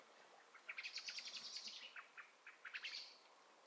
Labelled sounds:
Common Blackbird (Turdus merula)
- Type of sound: alarm call
- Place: Gmina Józefów nad Wisłą (near Kaliszany-Kolonia), Opole Lubelskie County, Lublin Voivodeship, Poland
- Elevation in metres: 130
- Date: 2022-09-10 15:00
- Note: dense bushes, island on the Vistula rjver